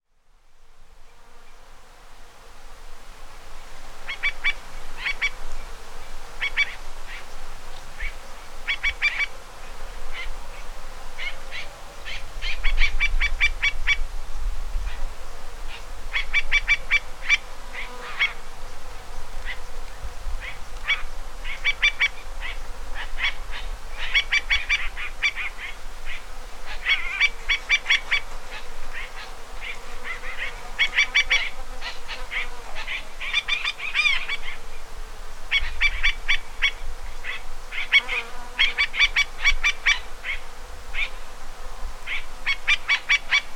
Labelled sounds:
Northern Mountain Cacique (Cacicus leucoramphus)
- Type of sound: call
- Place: Chingaza, Colombia
- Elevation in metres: 2500